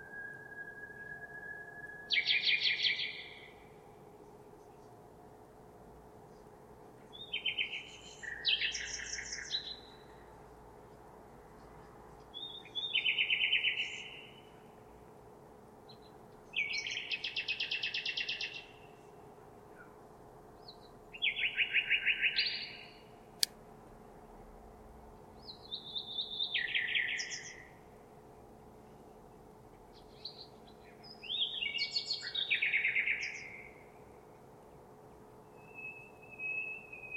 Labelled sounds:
Common Nightingale (Luscinia megarhynchos)
- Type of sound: song